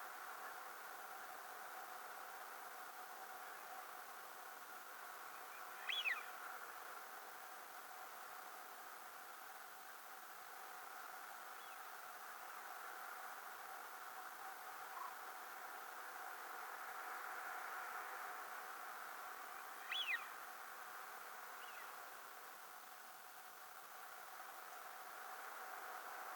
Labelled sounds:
Eurasian Wigeon (Mareca penelope)
- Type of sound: call